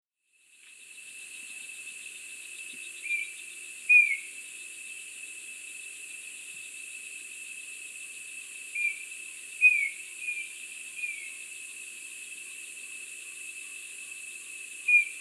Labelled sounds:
Chestnut-backed Antbird (Poliocrania exsul)